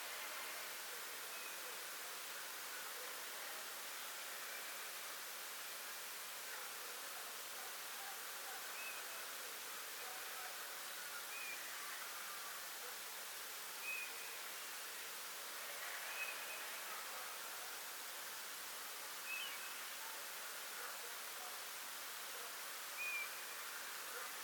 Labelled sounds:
European Golden Plover (Pluvialis apricaria)
- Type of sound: nocturnal flight call
- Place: Plaça Vila VNG - Catalunya, Spain
- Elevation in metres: 20
- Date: 2021-12-25 03:24